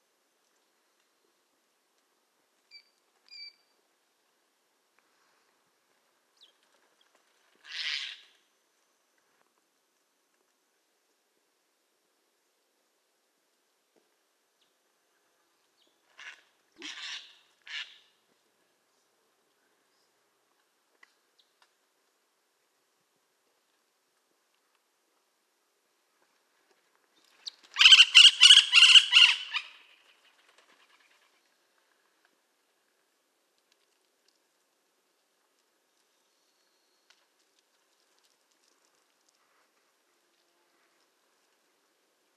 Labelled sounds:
Steller's Jay (Cyanocitta stelleri)
- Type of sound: call